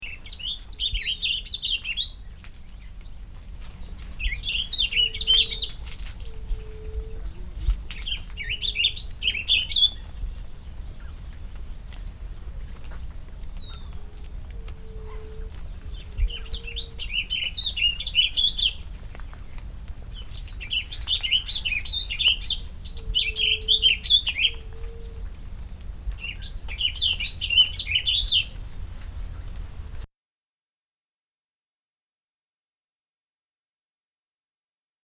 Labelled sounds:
Warbling Vireo (Vireo gilvus)
- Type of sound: song
- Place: AM Mexico MEX OAX MONTE ALBAN
- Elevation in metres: 1800
- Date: 2010-09-05 9:00